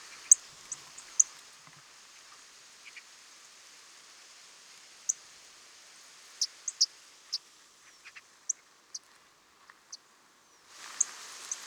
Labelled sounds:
Little Bunting (Emberiza pusilla)
- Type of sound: alarm call, call
- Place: Argalant, Töv, Mongolia
- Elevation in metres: 1200
- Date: 2022-09-10 08:00